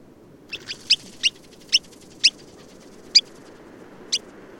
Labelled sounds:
Sanderling (Calidris alba)
- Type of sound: call
- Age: adult
- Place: Zackenberg Research Station, Greenland, Denmark
- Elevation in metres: 30
- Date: 2018-07-05 18:00